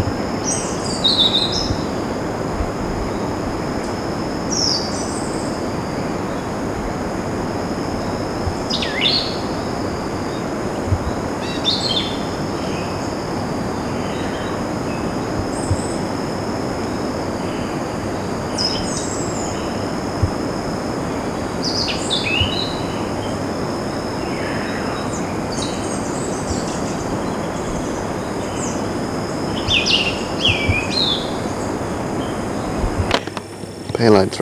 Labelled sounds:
Pale-eyed Thrush (Turdus leucops)
- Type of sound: song